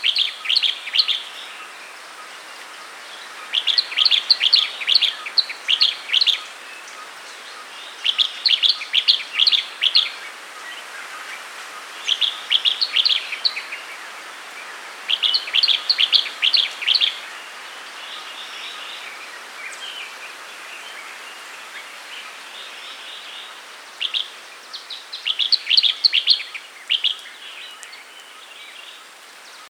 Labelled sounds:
Brown-headed Apalis (Apalis alticola)
- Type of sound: song